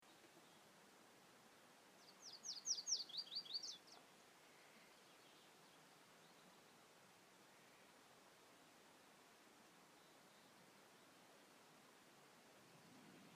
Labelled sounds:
Virginia's Warbler (Leiothlypis virginiae)
- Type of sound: song
- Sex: male
- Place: Columbine Campground vicinity, Nye County, Nevada, United States
- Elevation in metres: 2600
- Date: 2015-07-07 07:00
- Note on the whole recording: This bird was singing from a mountain mahogany about 8ft off the ground and about 15ft from me